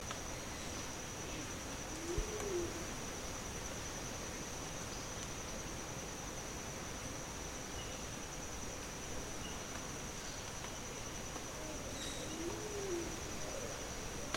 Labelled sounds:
Micronesian Imperial Pigeon (Ducula oceanica)
- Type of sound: call
- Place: Nahna Laud, Micronesia
- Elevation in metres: 718
- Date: 2010-11-30